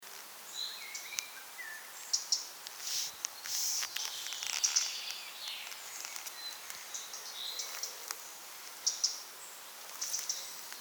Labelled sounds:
Common Redstart (Phoenicurus phoenicurus)
- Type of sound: alarm call, begging call
- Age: juvenile
- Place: Poznań, Poznań, Wielkopolskie, Poland
- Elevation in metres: 90
- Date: 2022-06-19 07:00
- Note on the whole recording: during the recording were seen very agitated juvenile and adult female